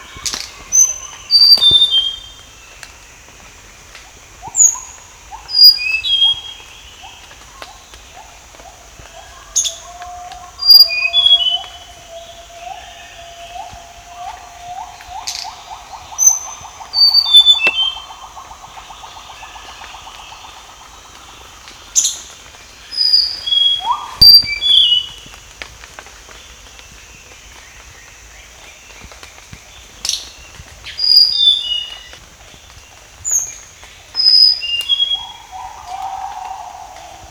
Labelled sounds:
Grey-chested Jungle Flycatcher (Cyornis umbratilis)
- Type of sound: song
- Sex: male
- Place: Danum Valley Field Centre, Danum Valley, Sabah, Borneo, Malaysia
- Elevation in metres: 60
- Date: 2018-07-06 10:00